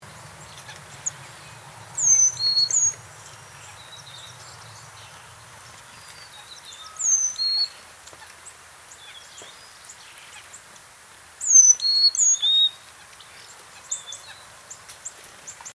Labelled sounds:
Carolina Chickadee (Poecile carolinensis)
- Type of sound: song
- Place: 10043 Sayersbrook Road, Washington County, Missouri, United States
- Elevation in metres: 280
- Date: 2021-01-15 12:30